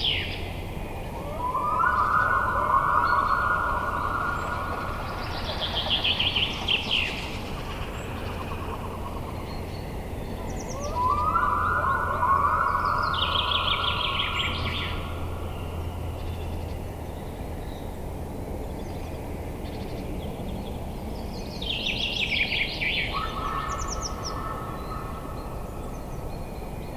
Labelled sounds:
Black-throated Loon (Gavia arctica)